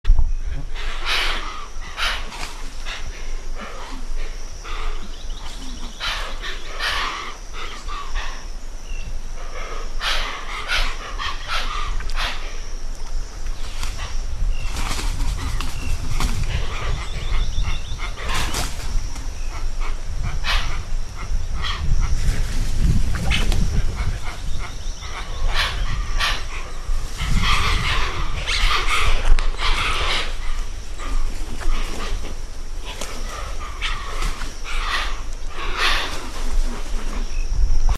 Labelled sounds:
Hoatzin (Opisthocomus hoazin)
- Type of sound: song
- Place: Centro de Pesquisa Canguçu, Pium, Tocantins, Brazil
- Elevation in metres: 180
- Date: 2005-10-10 07:00